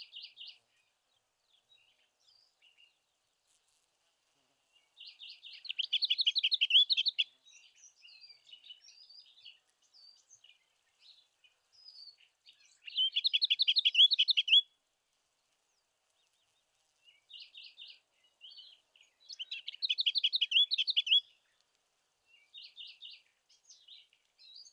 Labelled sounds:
Lesser Whitethroat (Curruca curruca)
- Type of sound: song